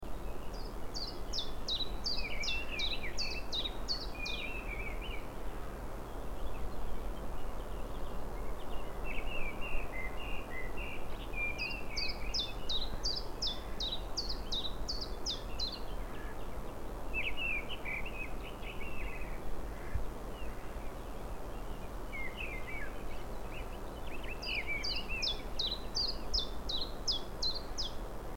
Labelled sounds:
Common Chiffchaff (Phylloscopus collybita)
- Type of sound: song
- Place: Ayrues, Gedre, Hautes Pyrénées, France
- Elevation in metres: 1300
- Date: 2013-05-17 06:30